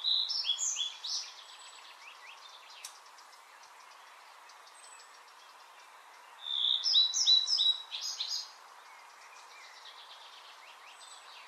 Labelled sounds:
Common Redstart (Phoenicurus phoenicurus)
- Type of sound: song